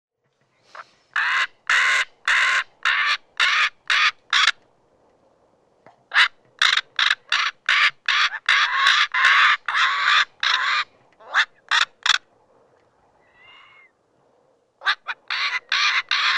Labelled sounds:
Northern Black Korhaan (Afrotis afraoides)
- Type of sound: call
- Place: Etosha National Park, Namibia
- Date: 2016-11-14 8:30